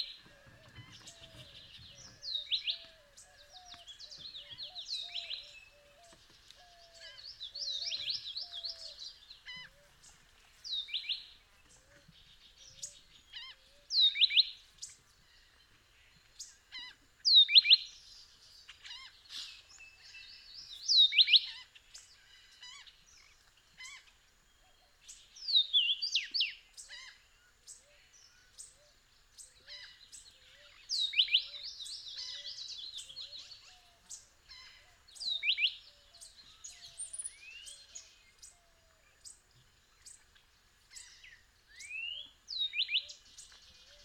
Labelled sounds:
Happy Wren (Pheugopedius felix)
- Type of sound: song